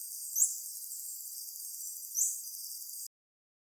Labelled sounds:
Rufous-breasted Hermit (Glaucis hirsutus)
- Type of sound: call
- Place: Pacoti, Ceará, Brazil
- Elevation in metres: 750
- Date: 2019-07-17 09:00